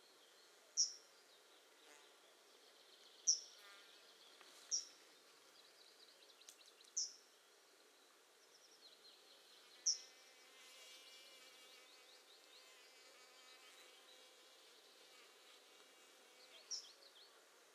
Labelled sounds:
Arctic Warbler (Phylloscopus borealis)
- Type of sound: call